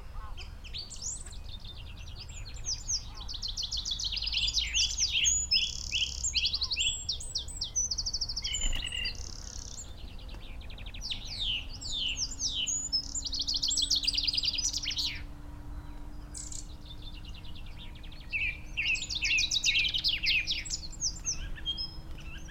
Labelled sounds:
Common Chaffinch (Fringilla coelebs)